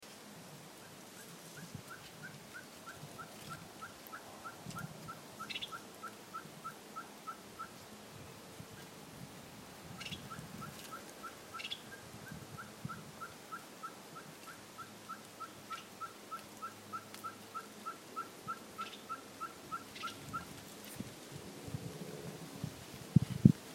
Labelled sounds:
Ferruginous Pygmy Owl (Glaucidium brasilianum)
- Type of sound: call
- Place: Mazatepec, Morelos, Mexico
- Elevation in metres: 950
- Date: 2018-03-04 14:30